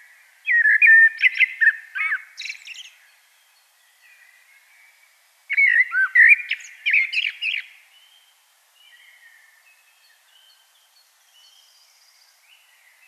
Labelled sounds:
Common Blackbird (Turdus merula)
- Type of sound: song